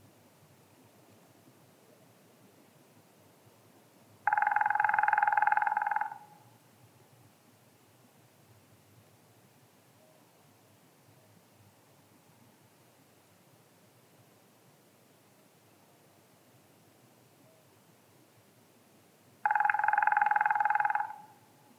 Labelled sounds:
Grey-headed Woodpecker (Picus canus)
- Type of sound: drumming